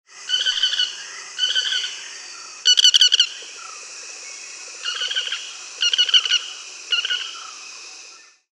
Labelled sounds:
Greater Flameback (Chrysocolaptes guttacristatus)
- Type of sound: call
- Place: Thattekad Bird Sanctuary--Urulanthanni, Idukki County, Kerala, India
- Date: 2017-04-11 9:30
- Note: Call of two birds in flight